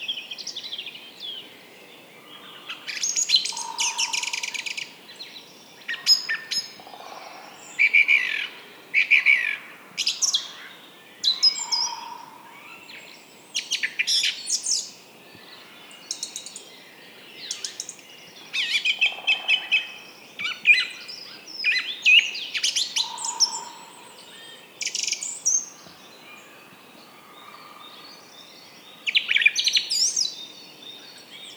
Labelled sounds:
Song Thrush (Turdus philomelos)
- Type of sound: song